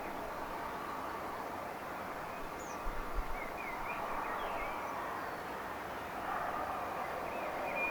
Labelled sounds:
Tree Pipit (Anthus trivialis)
- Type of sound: nocturnal flight call
- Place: Burjassot, Valencia, Spain
- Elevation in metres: 40
- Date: 2020-04-18 06:15